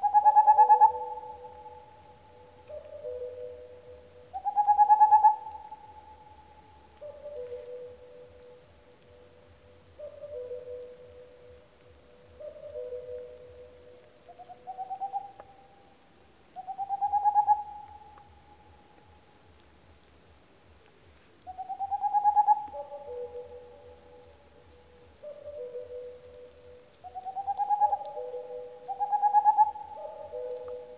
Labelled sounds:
Boreal Owl (Aegolius funereus)
- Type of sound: song